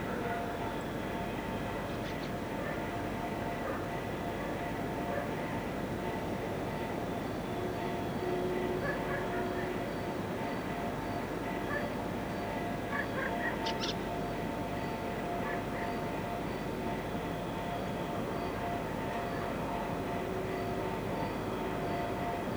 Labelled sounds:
Ring Ouzel (Turdus torquatus)
- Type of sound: nocturnal flight call
- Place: Plaça Vila VNG - Catalunya, Spain
- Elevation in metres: 20
- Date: 2022-10-19 04:32